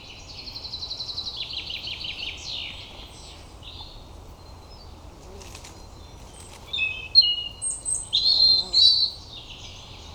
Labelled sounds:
European Robin (Erithacus rubecula)
- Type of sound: song